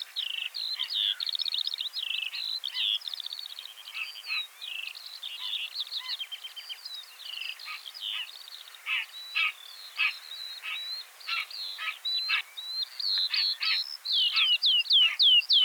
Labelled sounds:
Eurasian Skylark (Alauda arvensis)
- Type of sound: song